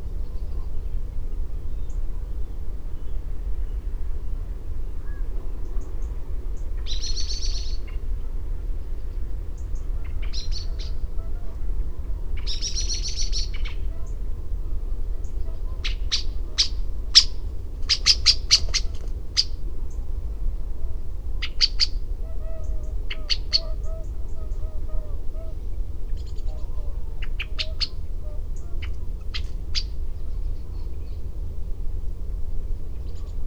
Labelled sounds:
Common Blackbird (Turdus merula)
- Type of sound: alarm call, call
- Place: Tacumshin Lake (East End), County Wexford, Ireland
- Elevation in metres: 0
- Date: 2023-11-24 16:00
- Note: Dusk, scolding territorial call